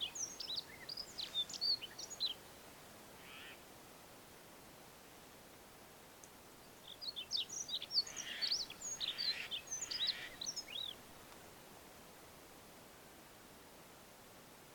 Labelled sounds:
Himalayan Rubythroat (Calliope pectoralis)
- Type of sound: song